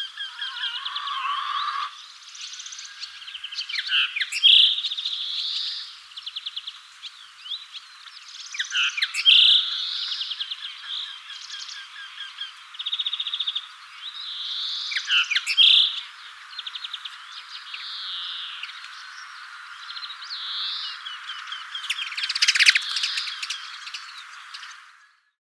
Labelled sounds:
Common Linnet (Linaria cannabina)
- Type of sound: song